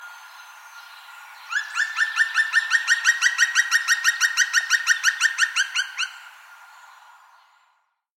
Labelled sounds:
Black Woodpecker (Dryocopus martius)
- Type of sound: call
- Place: Chevroux, Broye-Vully, Vaud, Switzerland
- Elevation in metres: 440
- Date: 2016-03-19 10:30